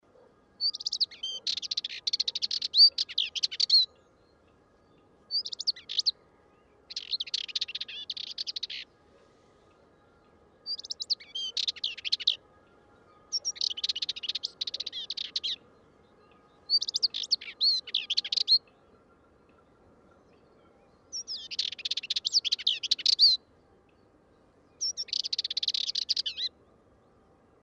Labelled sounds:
Sardinian Warbler (Curruca melanocephala)
- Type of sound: song
- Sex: male
- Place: Genoa (near Genova), Metropolitan City of Genoa, Liguria, Italy
- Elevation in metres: 300
- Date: 2023-04-01 09:30